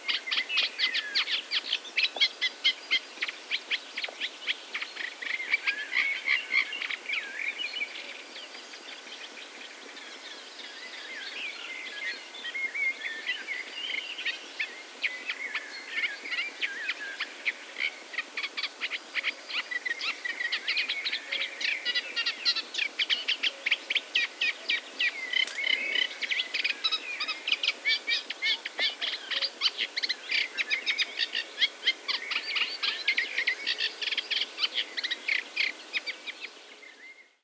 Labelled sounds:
Eurasian Reed Warbler (Acrocephalus scirpaceus)
- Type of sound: song